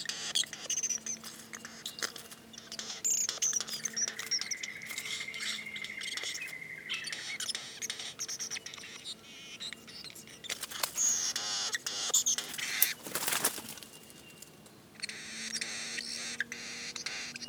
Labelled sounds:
Regent Bowerbird (Sericulus chrysocephalus)